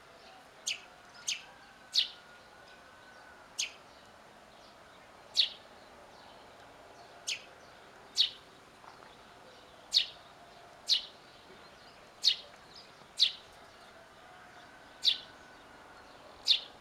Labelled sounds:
Eurasian Tree Sparrow (Passer montanus)
- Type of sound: song